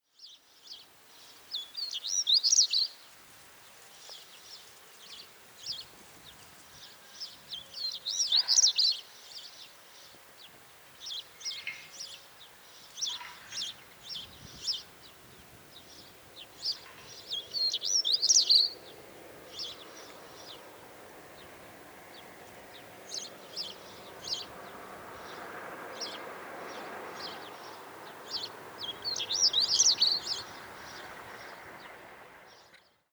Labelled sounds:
European Stonechat (Saxicola rubicola)
- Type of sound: song
- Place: Hammam Bourguiba, Ain Draham, Jendouba, Tunisia
- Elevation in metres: 150
- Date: 2015-05-14 12:30